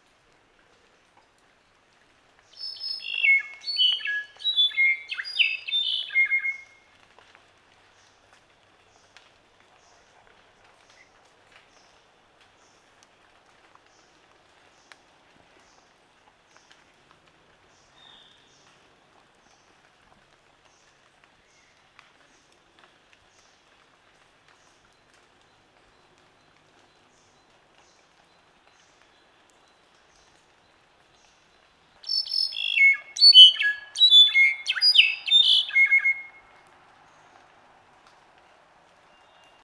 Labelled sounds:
Slate-colored Solitaire (Myadestes unicolor)
- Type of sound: song